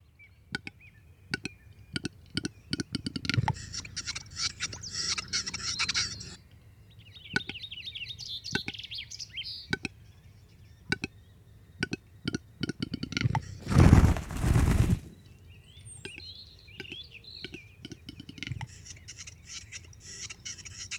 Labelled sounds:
Western Capercaillie (Tetrao urogallus)
- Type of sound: song
- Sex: male
- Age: adult
- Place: Great Britain, Perth and Kinross, Scotland, United Kingdom
- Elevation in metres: 130
- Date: 1991-04-04 06:30
- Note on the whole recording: male display;very close, touches mic